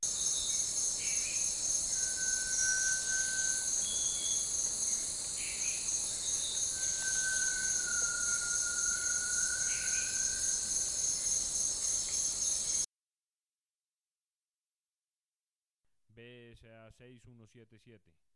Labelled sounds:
Variegated Tinamou (Crypturellus variegatus)
- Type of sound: song
- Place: PNN Chiribiquete, Solano, Caquetá, Colombia
- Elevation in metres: 350
- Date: 2001-02-01